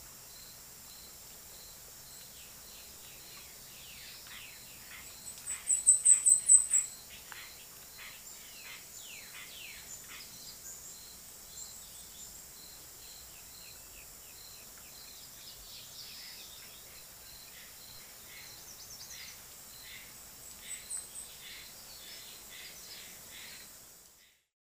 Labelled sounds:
Blackpoll Warbler (Setophaga striata)
- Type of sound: song